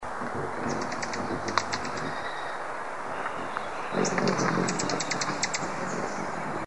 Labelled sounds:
Glittering-bellied Emerald (Chlorostilbon lucidus)
- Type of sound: call
- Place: Tariquia, El Cajón, Tarija, Bolivia
- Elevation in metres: 725
- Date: 2004-08-18 8:30